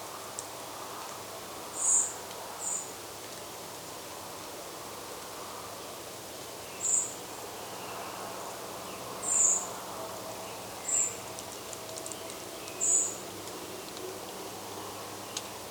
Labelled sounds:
Common Blackbird (Turdus merula)
- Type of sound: alarm call
- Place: Pouillenay, Côte-d'Or, Bourgogne-Franche-Comté, France
- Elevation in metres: 440
- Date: 2023-02-15 18:09